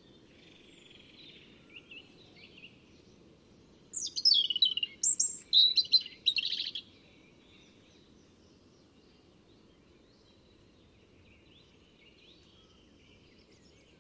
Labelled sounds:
European Robin (Erithacus rubecula)
- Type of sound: song